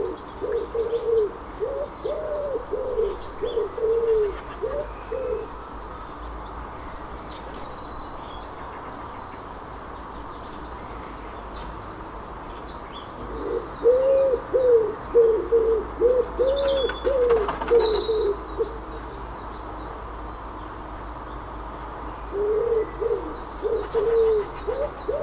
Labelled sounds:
Common Wood Pigeon (Columba palumbus)